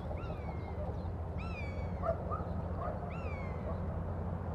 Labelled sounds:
Eurasian Jay (Garrulus glandarius)
- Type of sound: imitation
- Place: Mykolaiv, Mykolaivs'kyi district, Lviv Oblast, Ukraine
- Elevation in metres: 280
- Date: 2023-04-10 11:00